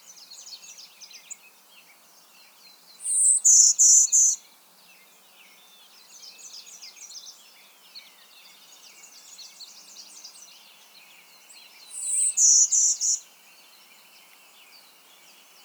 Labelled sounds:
Golden-winged Warbler (Vermivora chrysoptera)
- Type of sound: song